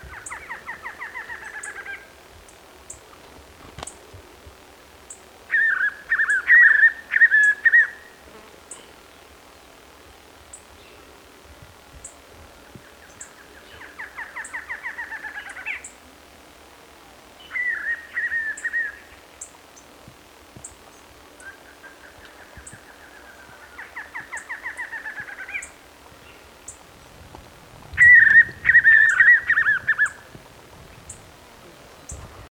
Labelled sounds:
Caatinga Puffbird (Nystalus maculatus)
- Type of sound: song